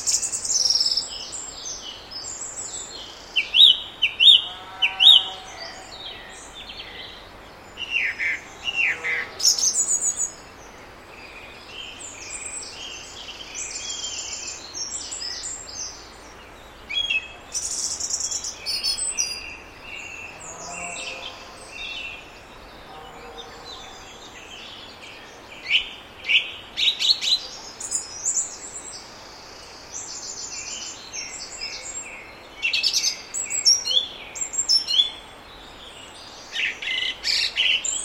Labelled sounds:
Song Thrush (Turdus philomelos)
- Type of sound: song